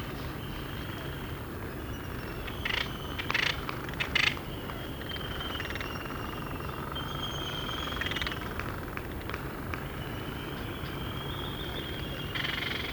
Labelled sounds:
Black Noddy (Anous minutus)
- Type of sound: call